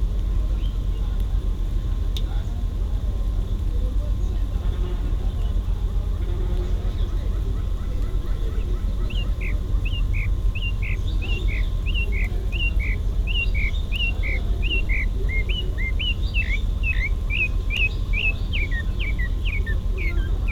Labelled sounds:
African Thrush (Turdus pelios)
- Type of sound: song